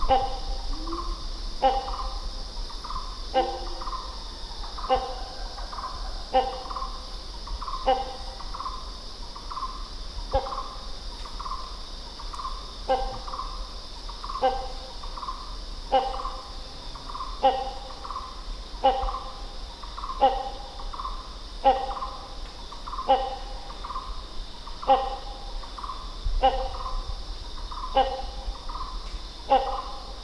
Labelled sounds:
Great Hornbill (Buceros bicornis)
- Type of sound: call
- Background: Black-browed Barbet (Megalaima oorti)
- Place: Kedah . Gunung Leuser National Park, Sumatra, Indonesia
- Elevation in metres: 1700
- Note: The sound is amplified +10%. Recorded in primary/secondary rainforest. Bird was calling from top of a tree